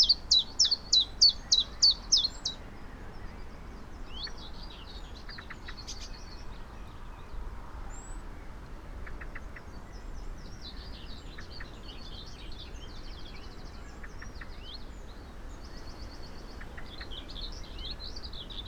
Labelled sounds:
Common Chiffchaff (Phylloscopus collybita)